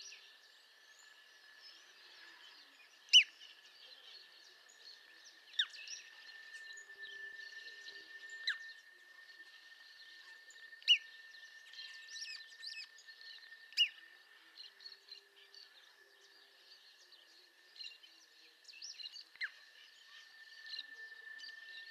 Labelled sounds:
Bolivian Blackbird (Oreopsar bolivianus)